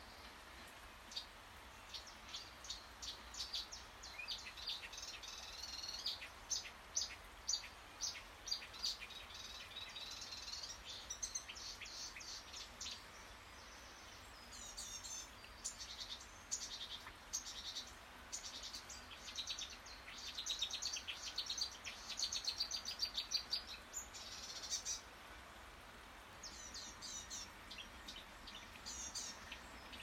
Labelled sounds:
Marsh Warbler (Acrocephalus palustris)